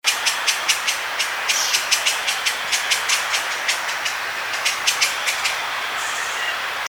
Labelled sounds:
Red-crowned Ant Tanager (Habia rubica)
- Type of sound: call
- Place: Green Trail, Reserva Ecológica de Guapiaçu, RJ, Brazil
- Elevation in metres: 170
- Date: 2017-11-12 09:30